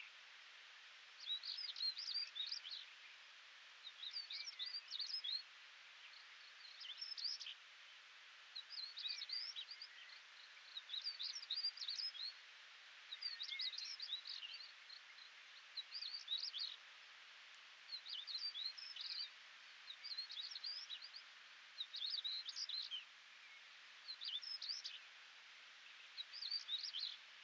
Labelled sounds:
European Stonechat (Saxicola rubicola)
- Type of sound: song